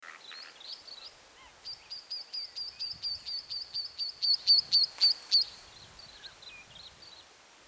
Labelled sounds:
Three-banded Plover (Charadrius tricollaris)
- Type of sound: alarm call, call
- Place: Kruger Park (near Sabie Park), Ehlanzeni, Mpumalanga, South Africa
- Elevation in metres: 300
- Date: 2018-07-26 17:43
- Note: A Three-banded Plover putzing around its watering hole in the late afternoon